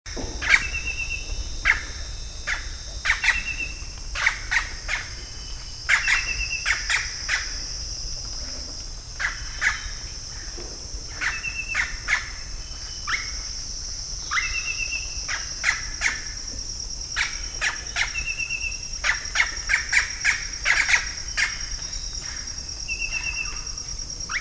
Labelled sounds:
Russet-backed Oropendola (Psarocolius angustifrons)
- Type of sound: call
- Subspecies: angustifrons
- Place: Sucumbios: Caiman Lodge, Reserva de producción de Fauna Cuyabeno, Ecuador
- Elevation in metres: 235
- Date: 2022-08-15 06:30